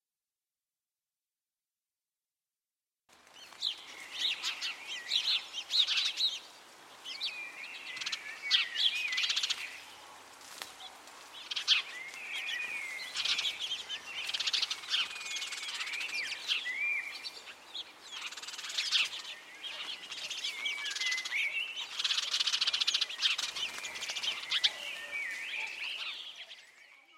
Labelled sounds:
Italian Sparrow (Passer italiae)
- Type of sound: alarm call, call
- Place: Monte, Haute-Corse, Corse, France
- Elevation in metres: 50
- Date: 2020-05-10 21:00
- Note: Recording made when the sparrows arrive at the dormitory